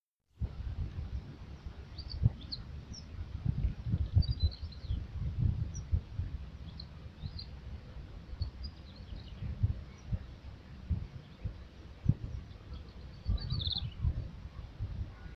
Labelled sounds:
Greater Short-toed Lark (Calandrella brachydactyla)
- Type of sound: song
- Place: Caldogno, Provincia di Vicenza, Veneto, Italy
- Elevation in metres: 60
- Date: 2019-04-28 10:00